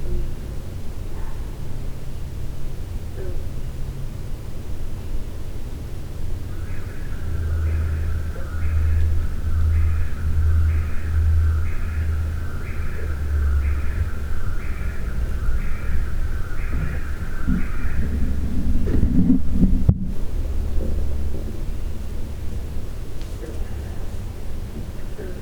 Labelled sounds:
Eastern Whip-poor-will (Antrostomus vociferus)